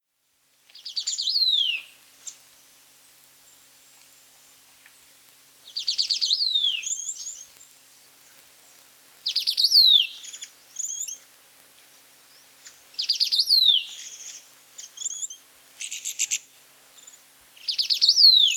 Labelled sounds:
Streaked Laughingthrush (Trochalopteron lineatum)
- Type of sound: call, song
- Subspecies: setafer
- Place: Mount Pulchowki, central region, Nepal
- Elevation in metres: 2200
- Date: 1986-12-28 11:30